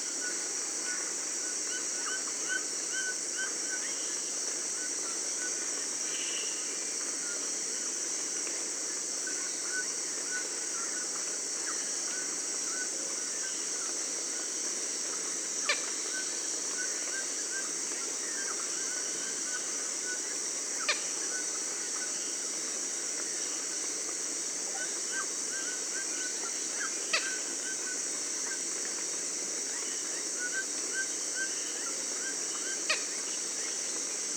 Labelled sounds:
Bicolored Hawk (Accipiter bicolor)
- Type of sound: call